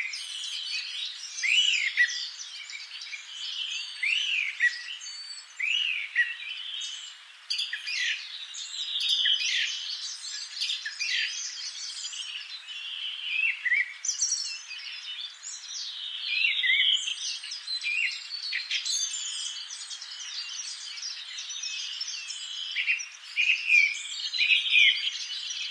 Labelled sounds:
Song Thrush (Turdus philomelos)
- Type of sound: song